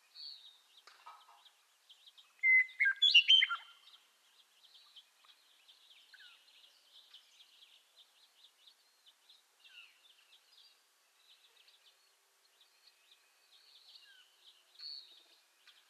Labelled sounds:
Western Meadowlark (Sturnella neglecta)
- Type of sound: song